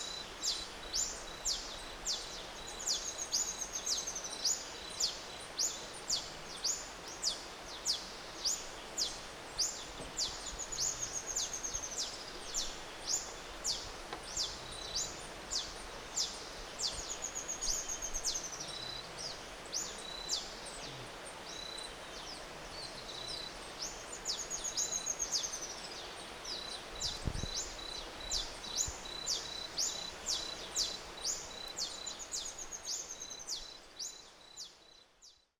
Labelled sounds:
Yellow-throated Bush Tanager (Chlorospingus flavigularis)
- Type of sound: song